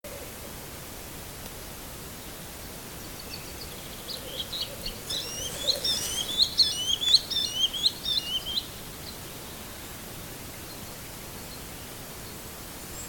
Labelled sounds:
Green Sandpiper (Tringa ochropus)
- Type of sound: flight call, song
- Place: Toivakka, Central Finland, Finland
- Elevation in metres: 25
- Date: 2021-04-18 08:00